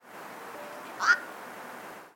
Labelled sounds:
Black-crowned Night Heron (Nycticorax nycticorax)
- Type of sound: nocturnal flight call
- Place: Hôtel du Musée, Arles, Provence-Alpes-Côte d'Azur, France
- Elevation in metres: 10
- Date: 2019-09-14 22:30